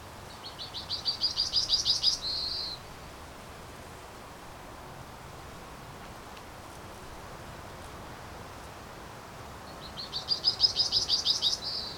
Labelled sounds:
Yellowhammer (Emberiza citrinella)